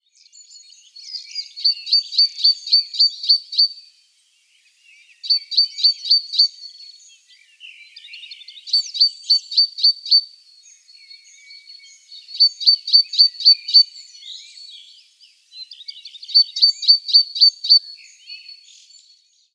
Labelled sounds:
Great Tit (Parus major)
- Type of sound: aberrant, song
- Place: Myllypuro, Helsinki, Uusimaa, Finland
- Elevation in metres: 40
- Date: 2020-05-08 04:00